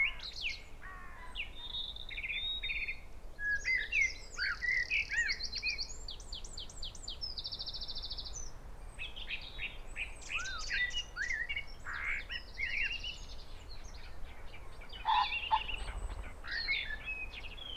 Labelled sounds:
Common Blackbird (Turdus merula)
- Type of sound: song